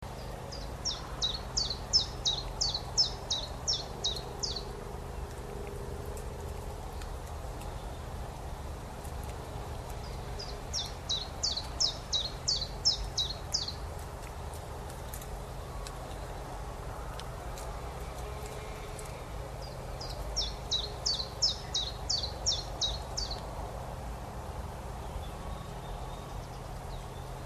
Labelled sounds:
Common Chiffchaff (Phylloscopus collybita)
- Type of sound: song
- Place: São Victor (near Braga), Braga, Braga, Portugal
- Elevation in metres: 220
- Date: 2018-05-07 10:25